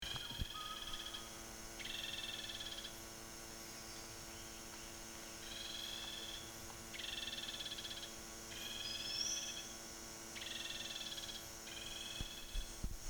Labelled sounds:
White-eared Tailorbird (Orthotomus cinereiceps)
- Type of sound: call
- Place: Mindanao; Zamboanga, Cabo Negro, Philippines
- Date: 2009-12-10
- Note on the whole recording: Previously published on AVoCet as AV8073. Certainty: 100%. ID determined by: not specifically indicated; recordist normally sees birds recorded and indicates if any question. GPS: rough estimate; Cabo Negro not found